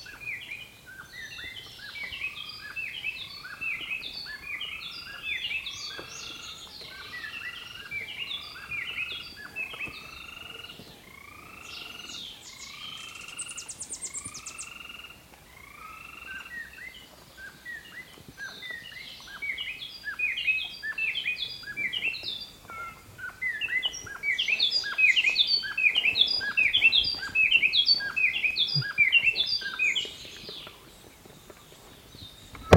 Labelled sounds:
Rufous Wren (Cinnycerthia unirufa)
- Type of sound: song